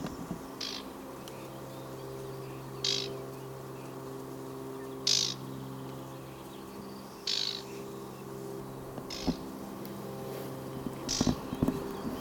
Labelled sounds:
Marsh Warbler (Acrocephalus palustris)
- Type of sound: alarm call, call
- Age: adult
- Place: Les Ventes-de-Bourse, Sarthe, Pays de la Loire, France
- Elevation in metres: 140
- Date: 2021-07-03 10:00